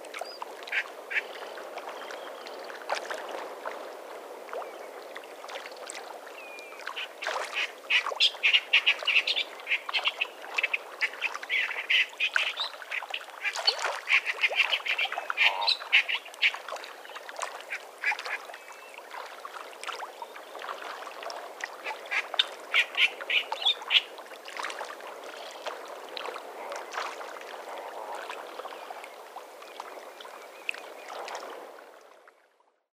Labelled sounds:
Clamorous Reed Warbler (Acrocephalus stentoreus)
- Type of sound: song